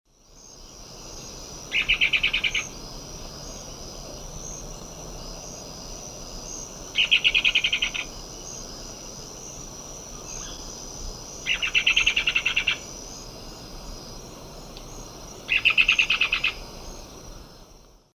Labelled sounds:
Black Antbird (Cercomacroides serva)
- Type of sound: alarm call
- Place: Napo: Tena, Ecuador
- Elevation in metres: 500